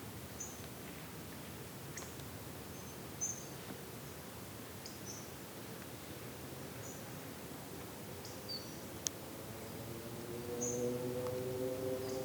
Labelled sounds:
Hawfinch (Coccothraustes coccothraustes)